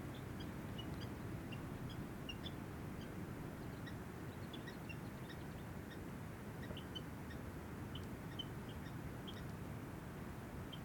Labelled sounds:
Water Rail (Rallus aquaticus)